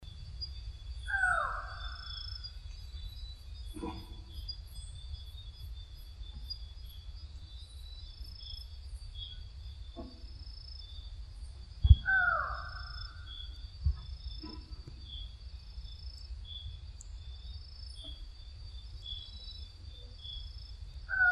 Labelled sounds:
Giant Scops Owl (Otus gurneyi)
- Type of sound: call
- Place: Mount Kitanglad, Mindanao, Philippines
- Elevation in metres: 1400
- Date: 2007-02-23 05:30